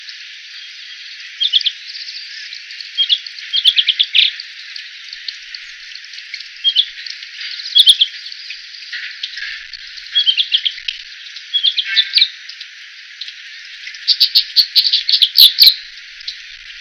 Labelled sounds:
Brown-chested Martin (Progne tapera)
- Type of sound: call
- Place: Salseiro, Vidal Ramos, Santa Catarina, Brazil
- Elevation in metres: 450
- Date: 2010-12-19 09:00